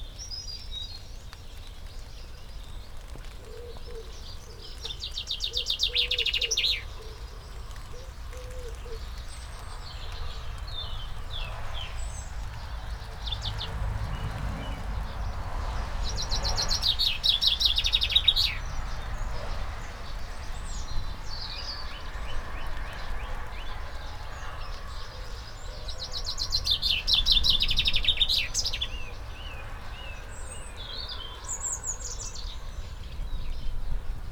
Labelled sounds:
Common Chaffinch (Fringilla coelebs)